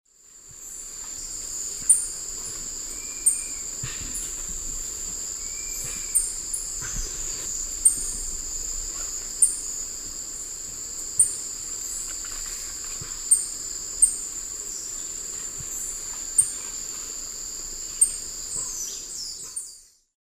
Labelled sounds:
Shiny Cowbird (Molothrus bonariensis)
- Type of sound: call, calls
- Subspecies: riparius
- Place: Orellana: 'Yuturi Lodge', s-bank Río Napo, Ecuador
- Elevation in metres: 220